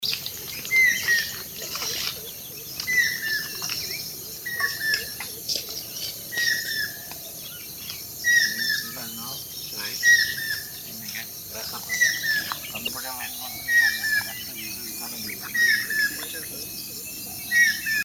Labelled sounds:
Stork-billed Kingfisher (Pelargopsis capensis)
- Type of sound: call
- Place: Pale-Velsao, Goa, India
- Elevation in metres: 10
- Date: 2014-10-12 08:00